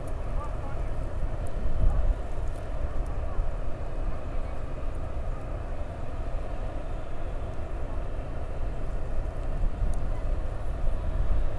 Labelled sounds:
Song Thrush (Turdus philomelos)
- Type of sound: song